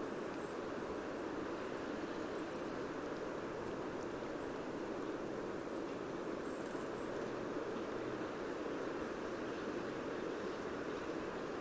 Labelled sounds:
Goldcrest (Regulus regulus)
- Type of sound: call